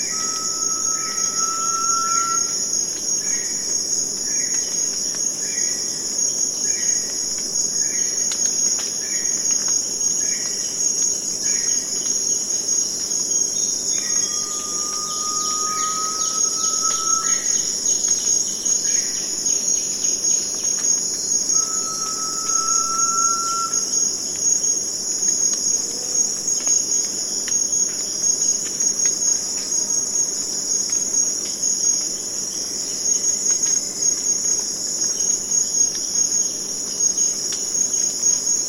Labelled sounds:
Black-crowned Pitta (Erythropitta ussheri)
- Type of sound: call